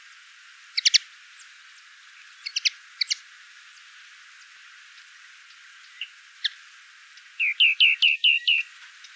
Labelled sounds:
Common Linnet (Linaria cannabina)
- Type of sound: call
- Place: Magliano in Toscana, Provincia di Grosseto, Toscana, Italy
- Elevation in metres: 130
- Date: 2015-04-09 11:00